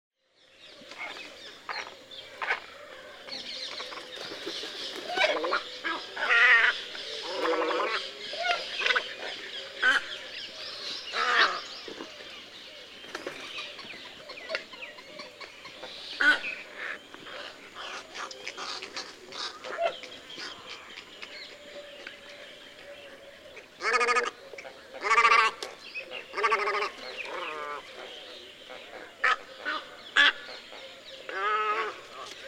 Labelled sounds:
Black-crowned Night Heron (Nycticorax nycticorax)
- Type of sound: call
- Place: Keoladeo National Park, Bharatpur, Rajasthan, India
- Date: 2019-04-06 17:45
- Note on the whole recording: Mainly Night Herons in a colony